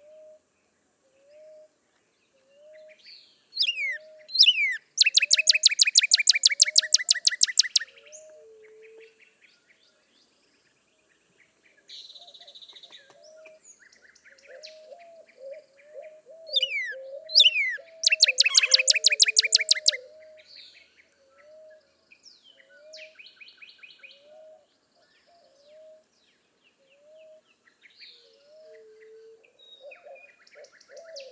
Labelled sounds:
Northern Cardinal (Cardinalis cardinalis)
- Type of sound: song